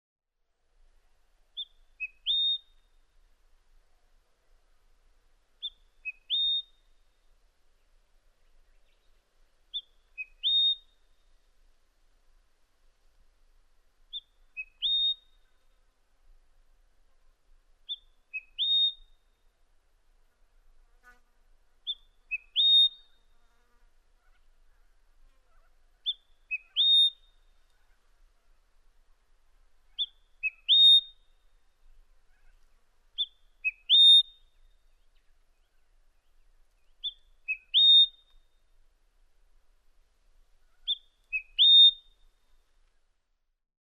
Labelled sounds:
Southern Scrub Robin (Drymodes brunneopygia)
- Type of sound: song
- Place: Ikara-Flinders Ranges National Park, South Australia, Australia
- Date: 2023-10-22 17:00